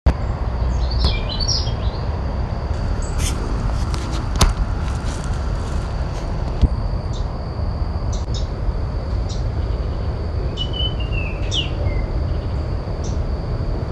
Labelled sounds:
Common Yellowthroat (Geothlypis trichas)
- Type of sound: Baltimore Oriole, song
- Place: Edith L. Moore Nature Sanctuary, Houston, TX, United States
- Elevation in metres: 20
- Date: 2021-05-07 07:30
- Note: Song at very beginning of recording. It was very faint, until I amplified it and cleaned it up a bit. Baltimore Oriole singing towards end of recording